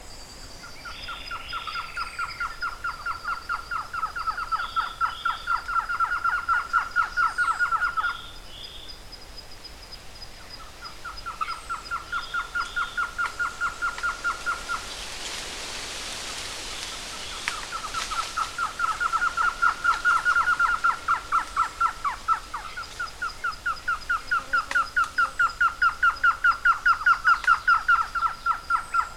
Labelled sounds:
Blue-crowned Trogon (Trogon curucui)
- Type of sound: song
- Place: Chapada de Araripe, Ceará, Brazil
- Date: 2004-01-29 10:00
- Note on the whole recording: ID certainty 90%. (Archiv. tape 304 side A track 26 seq. A)